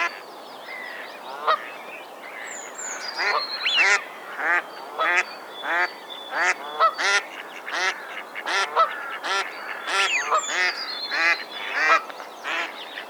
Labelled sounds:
Mallard (Anas platyrhynchos)
- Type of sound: call